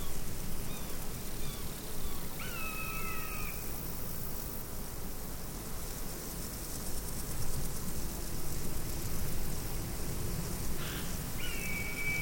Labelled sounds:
Common Buzzard (Buteo buteo)
- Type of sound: call